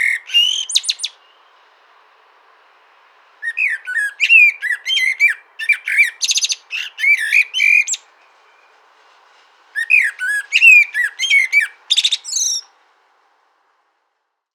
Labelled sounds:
Common Blackbird (Turdus merula)
- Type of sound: song